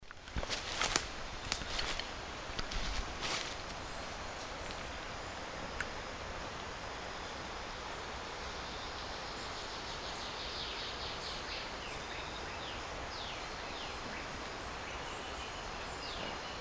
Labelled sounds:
Buff-rumped Warbler (Myiothlypis fulvicauda)
- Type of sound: song
- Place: Parque Nacional Patuca (Las Marías Abajo campsite), Olancho, Honduras
- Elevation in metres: 260
- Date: 2014-04-15 06:00
- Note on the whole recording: Distant bird sings at 0:08 and 0:35, from a stream. This bird or another of this species was later seen at this location